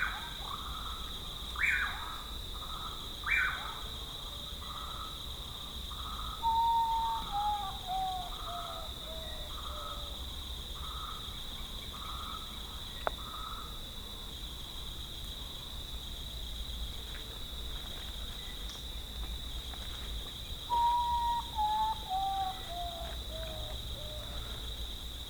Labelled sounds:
Common Potoo (Nyctibius griseus)
- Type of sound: song